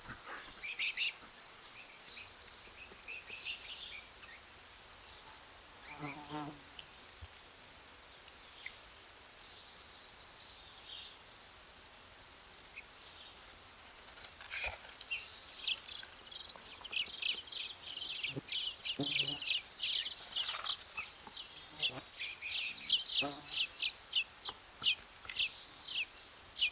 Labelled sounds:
Western Bluebird (Sialia mexicana)
- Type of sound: begging call, call
- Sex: male
- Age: adult, nestling
- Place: Willowbrook, Okanagan-Similkameen, British Columbia, Canada
- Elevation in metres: 500
- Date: 2022-07-20 08:40
- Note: juveniles being fed in nest ay one adult